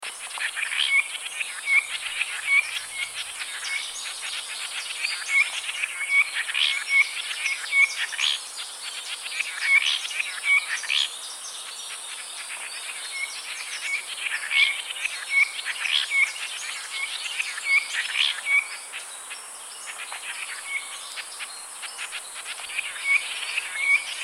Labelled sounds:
Cape Batis (Batis capensis)
- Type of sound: call
- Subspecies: sola
- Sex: male
- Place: Rumphi, Northern Region, Malawi
- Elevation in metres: 2300
- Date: 2015-12-01 17:00